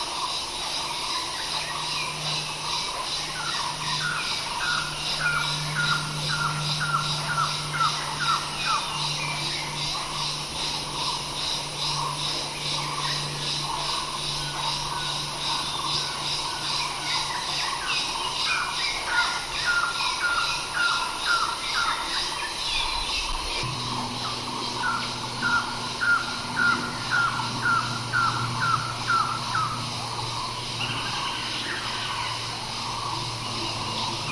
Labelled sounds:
Red-headed Trogon (Harpactes erythrocephalus)
- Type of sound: song